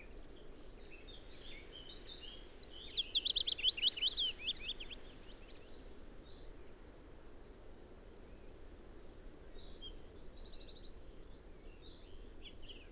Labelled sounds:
Willow Warbler (Phylloscopus trochilus)
- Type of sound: song